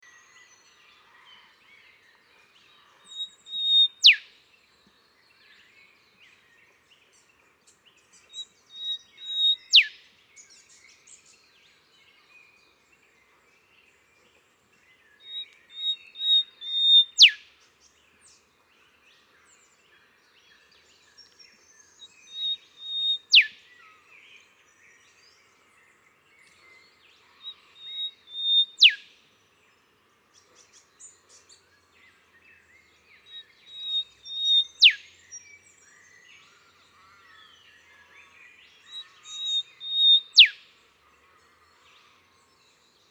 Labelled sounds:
Australian Golden Whistler (Pachycephala pectoralis)
- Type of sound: song
- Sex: male
- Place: Forth, Devonport City Council, Tasmania, Australia
- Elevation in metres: 50
- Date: 2019-10-22 08:30